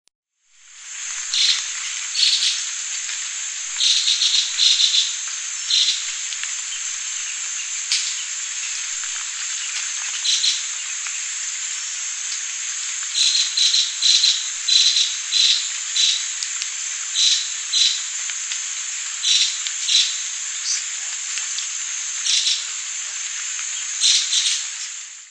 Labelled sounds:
Stub-tailed Antbird (Sipia berlepschi)
- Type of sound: call
- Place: Buenaventura, Valle del Cauca, Colombia
- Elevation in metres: 100
- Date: 2019-12-12 08:30